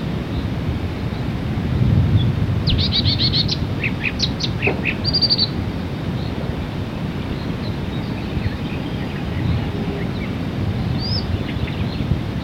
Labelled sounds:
Blyth's Reed Warbler (Acrocephalus dumetorum)
- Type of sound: song